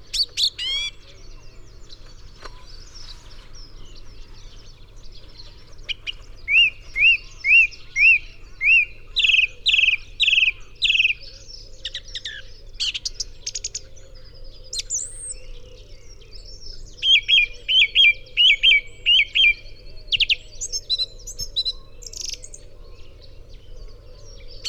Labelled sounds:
Song Thrush (Turdus philomelos)
- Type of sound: song